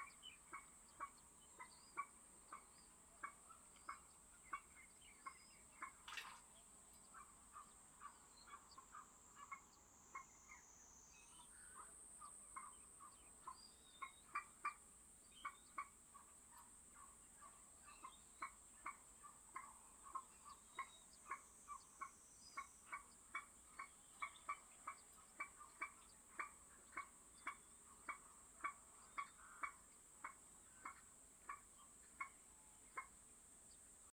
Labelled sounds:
Common Moorhen (Gallinula chloropus)
- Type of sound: call